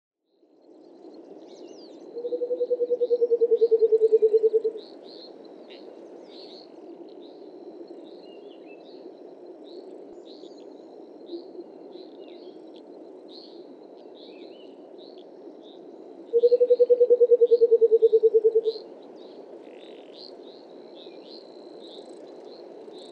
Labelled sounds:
White-browed Coucal (Centropus superciliosus)
- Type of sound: song
- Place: Plains around Chelinda, Nyika NP, Malawi
- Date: 2017-12-09 16:00